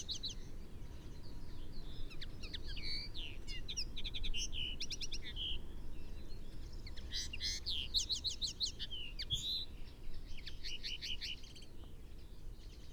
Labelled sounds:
Common Linnet (Linaria cannabina)
- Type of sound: call, flight call, song
- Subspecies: cannabina
- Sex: female, male
- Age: adult
- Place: Ryedale District (near West Lutton), North Yorkshire, England, United Kingdom
- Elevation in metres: 80
- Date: 2023-03-31 07:41
- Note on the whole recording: Linnet call ... song ... not edited ... background noise